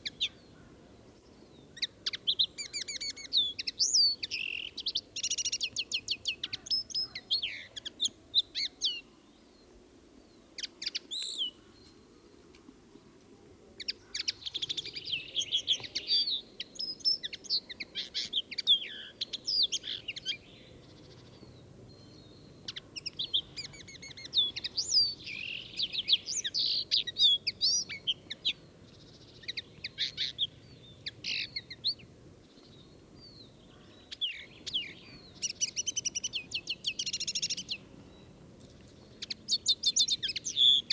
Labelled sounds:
Common Linnet (Linaria cannabina)
- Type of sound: song